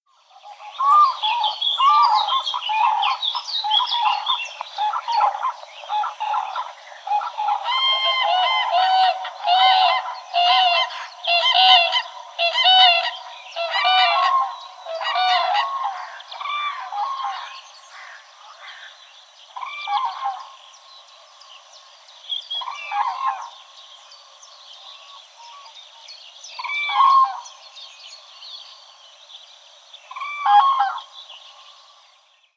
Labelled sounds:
Common Crane (Grus grus)
- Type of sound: call
- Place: Pevestorfer Wiesen, Hoehbeck, Lower Saxony, Germany
- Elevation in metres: 20
- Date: 2013-06-18 05:14
- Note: Some birds calling at partial submersed meadows with ditches and some shrubs and trees